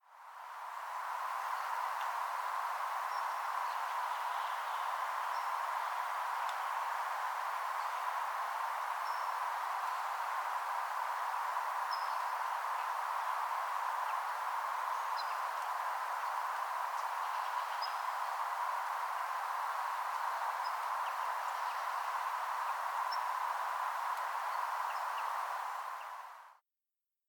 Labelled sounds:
Tree Pipit (Anthus trivialis)
- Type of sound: flight call
- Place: Stockholm, Stockholm Municipality, Stockholms län, Sweden
- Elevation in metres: 40
- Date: 2020-09-02 06:30
- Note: Are this the 'tsip' calls of a Tree Pipit?